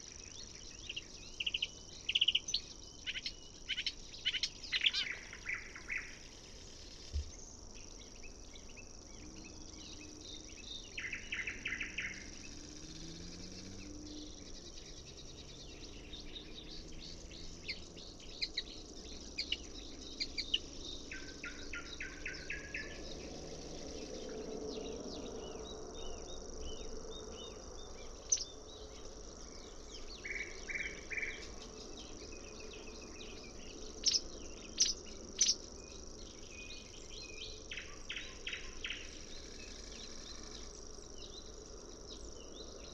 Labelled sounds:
Marsh Warbler (Acrocephalus palustris)